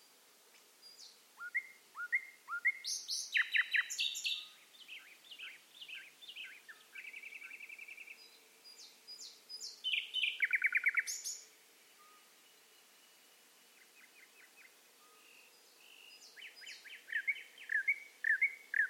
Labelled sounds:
Common Nightingale (Luscinia megarhynchos)
- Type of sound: song